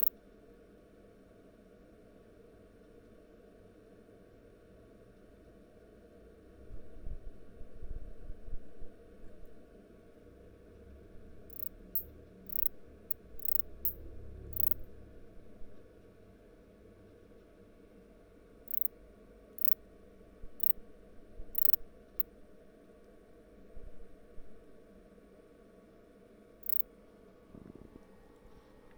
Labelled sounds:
Blackwinged Saw Bush-cricket (Ancistrura nigrovittata)
- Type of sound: calling song